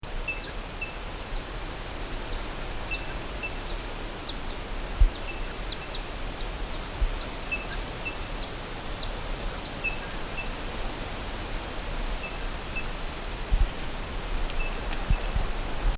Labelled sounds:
Crimson Rosella (Platycercus elegans)
- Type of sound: song
- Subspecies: elegans
- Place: Mogo Creek, Yengo National Park, New South Wales, Australia
- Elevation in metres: 240